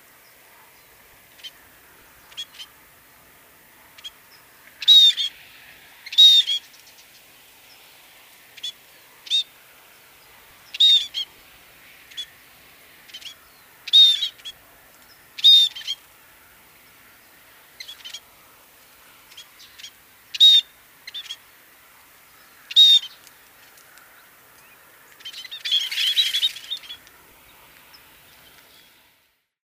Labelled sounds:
Scaly-breasted Munia (Lonchura punctulata)